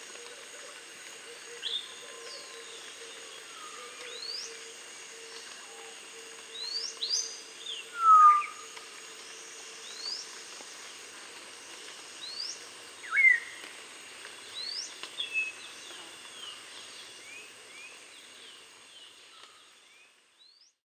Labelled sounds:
Grey Parrot (Psittacus erithacus)
- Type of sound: call